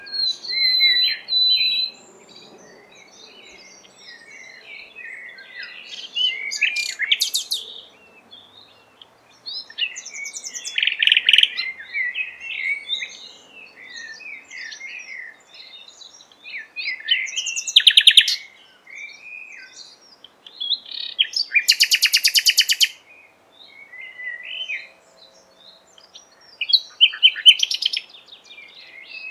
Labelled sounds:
Common Nightingale (Luscinia megarhynchos)
- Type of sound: song
- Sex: male
- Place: Huizen, Huizen, Noord-Holland, Netherlands
- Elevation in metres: 0
- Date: 2023-05-12 13:59